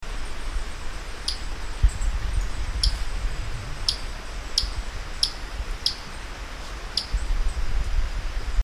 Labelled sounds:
Common Tody-Flycatcher (Todirostrum cinereum)
- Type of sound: call
- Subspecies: peruanum
- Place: Peru Afluente, San Martin, Peru
- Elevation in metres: 1450